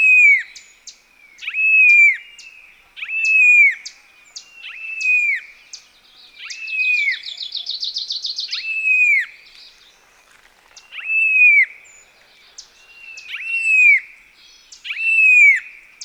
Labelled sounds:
Chestnut-sided Shrike-Vireo (Vireolanius melitophrys)
- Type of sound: song